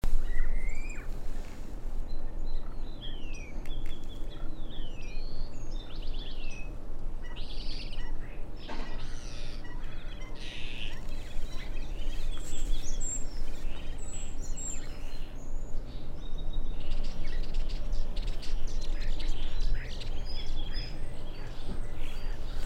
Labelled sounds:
Common Starling (Sturnus vulgaris)
- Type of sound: song
- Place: Brentwood Bay, Vancouver Island, BC, Canada
- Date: 2013-02-23 09:45